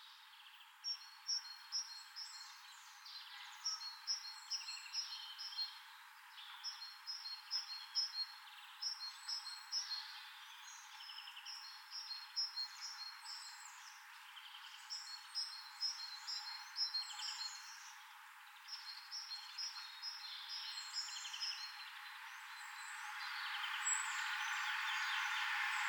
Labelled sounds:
Great Tit (Parus major)
- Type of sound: call